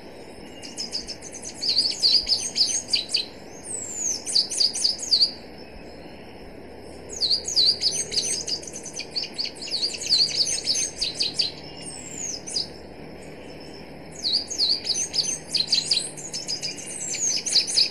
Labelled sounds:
Choco Brushfinch (Atlapetes crassus)
- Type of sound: song